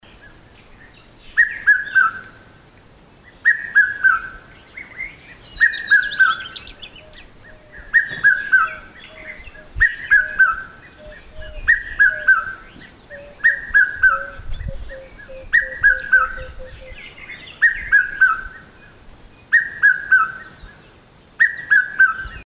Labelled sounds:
Red-chested Cuckoo (Cuculus solitarius)
- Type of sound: song
- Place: Mkhuze, South Africa
- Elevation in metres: 140
- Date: 2013-11-25 08:00